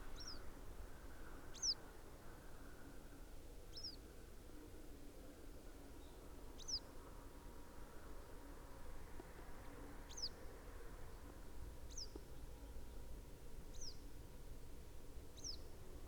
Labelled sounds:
Western Yellow Wagtail (Motacilla flava)
- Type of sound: flight call
- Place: Ryedale District (near West Lutton), North Yorkshire, England, United Kingdom
- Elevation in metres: 120
- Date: 2015-07-23 06:40
- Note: Yellow wagtail flight call ... not filtered ... parabolic